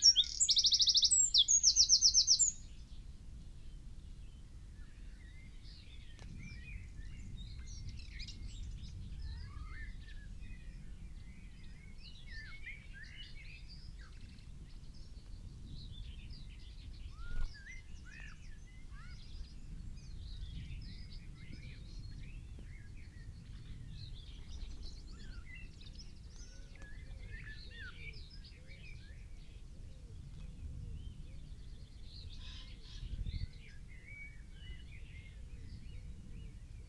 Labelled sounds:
Common Blackbird (Turdus merula)